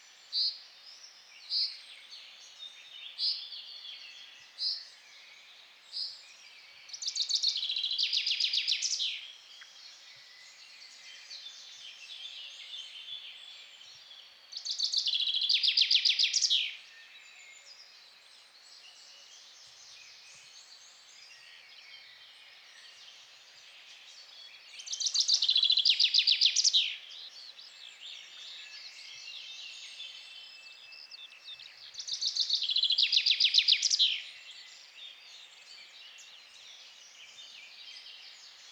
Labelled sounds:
Common Chaffinch (Fringilla coelebs)